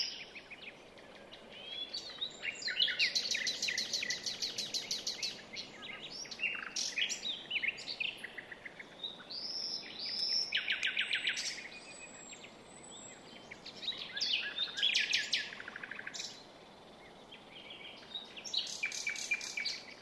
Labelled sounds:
Common Nightingale (Luscinia megarhynchos)
- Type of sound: song